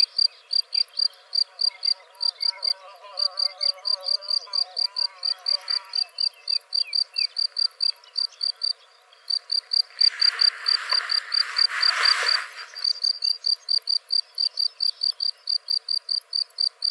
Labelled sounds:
Field Cricket (Gryllus campestris)
- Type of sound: song